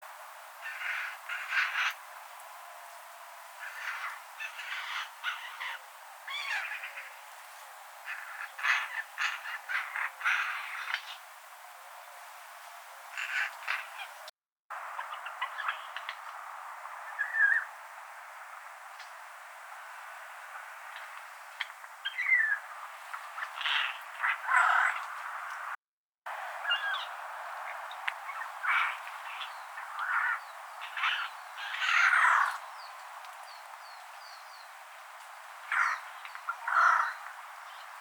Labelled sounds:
Eurasian Jay (Garrulus glandarius)
- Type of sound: call
- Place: Mława (near Mlawa), Mława County, Masovian Voivodeship, Poland
- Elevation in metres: 140
- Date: 2013-07-29 11:00
- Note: In garden; quiet calls, the bird feeding on cherry